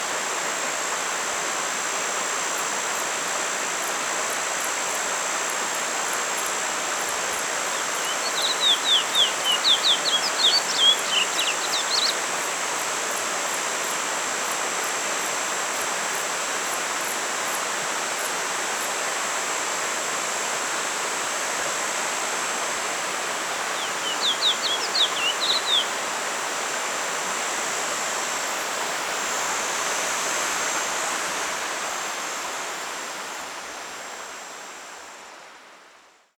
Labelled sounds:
Chestnut-bellied Seed Finch (Sporophila angolensis)
- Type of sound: song by a male